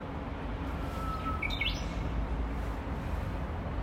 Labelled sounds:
Manchurian Bush Warbler (Horornis canturians)
- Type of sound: song
- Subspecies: canturians
- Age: adult
- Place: Tongji University Siping Campus, Shanghai, China
- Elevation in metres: 10
- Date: 2021-04-24 09:44
- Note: First record for TJU Siping Campus